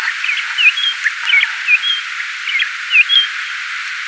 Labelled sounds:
Anteater Chat (Myrmecocichla aethiops)
- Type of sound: song
- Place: Kinangop Plateau, Nyandarua County (not exact location), Kenya
- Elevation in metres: 2500
- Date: 2022-04-10 17:00